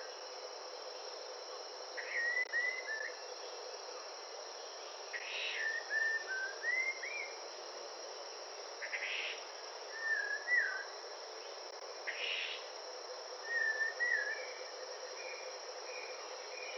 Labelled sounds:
Rufous-tailed Shama (Copsychus pyrropygus)
- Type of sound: song